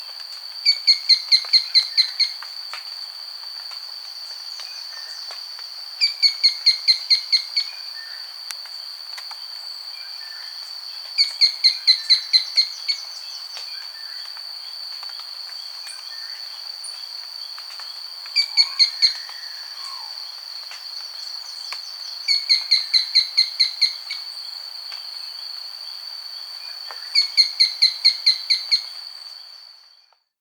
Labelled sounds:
Western Woodhaunter (Automolus virgatus)
- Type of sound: song
- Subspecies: cordobae
- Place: RNA Arrierito Anqioqueño, Anorí, Antioquia, Colombia
- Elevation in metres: 1600
- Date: 2020-03-10 07:00
- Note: different ind. than XC534005